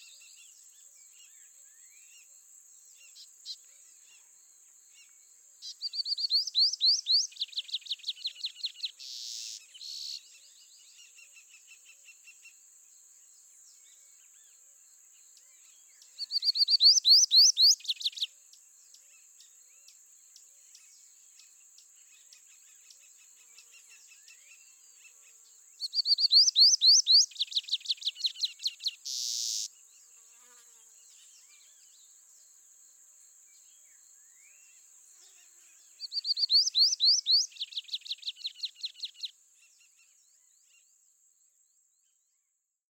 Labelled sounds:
Cinnamon-rumped Seedeater (Sporophila torqueola)
- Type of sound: song